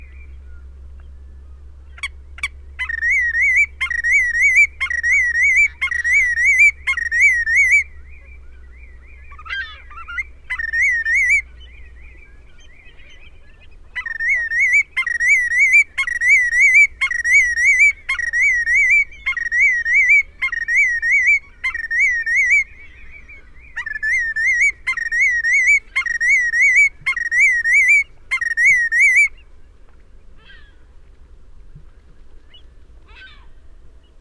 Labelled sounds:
Willet (Tringa semipalmata)
- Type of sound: song
- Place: Antelope Island State Park, Davis, Utah, United States
- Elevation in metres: 1300
- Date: 2012-06-07 20:30
- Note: Several birds calling back and forth in brackish marsh at edge of lake